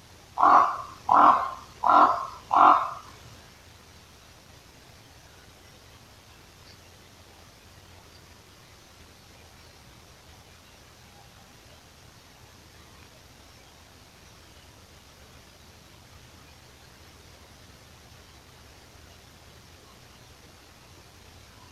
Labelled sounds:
Northern Raven (Corvus corax)